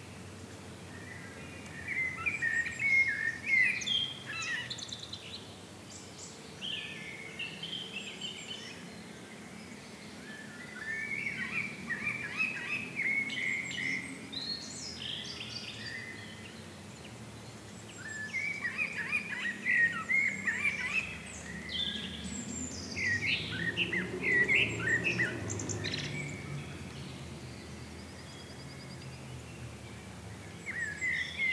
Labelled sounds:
Common Blackbird (Turdus merula)